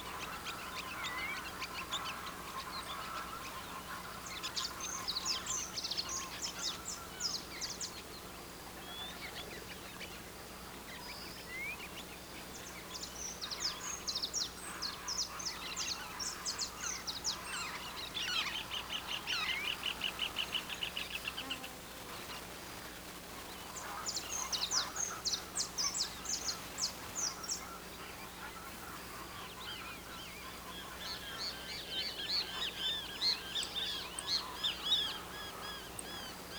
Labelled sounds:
White Monjita (Xolmis irupero)
- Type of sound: call